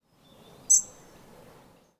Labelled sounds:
European Robin (Erithacus rubecula)
- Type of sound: call
- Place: Cordes-sur-Ciel, Tarn, Occitanie, France
- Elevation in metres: 180
- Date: 2016-10-09 11:30